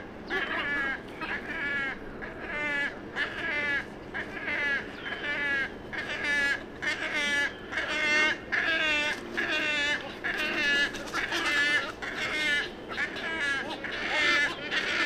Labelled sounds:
Wood Stork (Mycteria americana)
- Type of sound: call